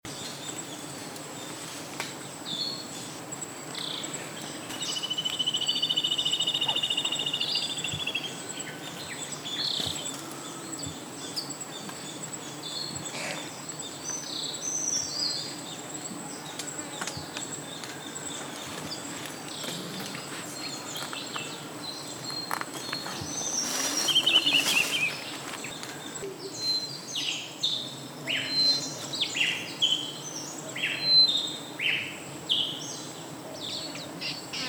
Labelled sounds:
Little Bronze Cuckoo (Chrysococcyx minutillus)